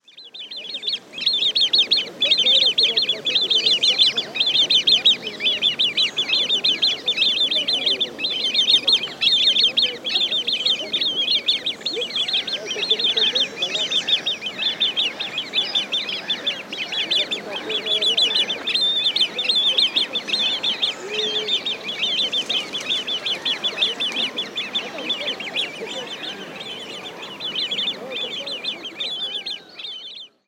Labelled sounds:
Great Crested Grebe (Podiceps cristatus)
- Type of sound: call
- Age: juvenile
- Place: Arrondissement de Redon (near Bain-de-Bretagne), Ille-et-Vilaine, Bretagne, France
- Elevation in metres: 70
- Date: 2023-09-30 16:12